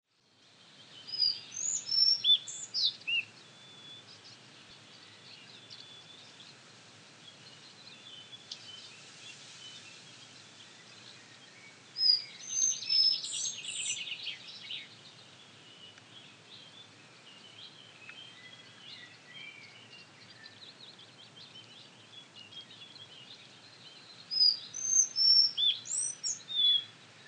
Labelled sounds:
Collared Flycatcher (Ficedula albicollis)
- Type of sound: song
- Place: Beijershamn, Öland, Sweden
- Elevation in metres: 50
- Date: 2012-05-19 15:55